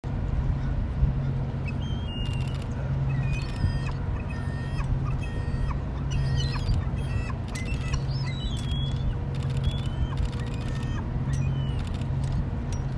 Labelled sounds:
Slaty-backed Gull (Larus schistisagus)
- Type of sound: call
- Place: Jodrey Fish Pier, Gloucester, Massachusetts, United States
- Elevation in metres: 0
- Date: 2018-02-19 13:30